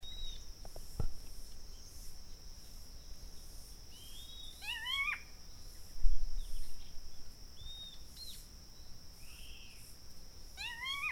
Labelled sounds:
Spectacled Thrush (Turdus nudigenis)
- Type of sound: call
- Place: La Candelaria, vereda El Guira (Tauramena, Casanare), Colombia
- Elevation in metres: 190
- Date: 2015-05-05 07:42